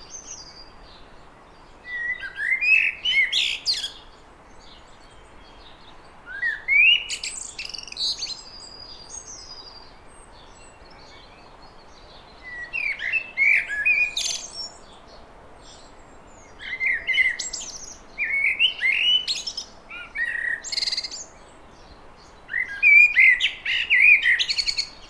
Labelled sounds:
Common Blackbird (Turdus merula)
- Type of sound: song